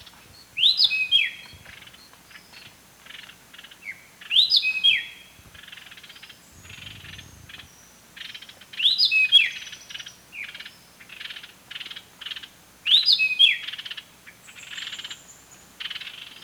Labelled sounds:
White-breasted Wood Wren (Henicorhina leucosticta)
- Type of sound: song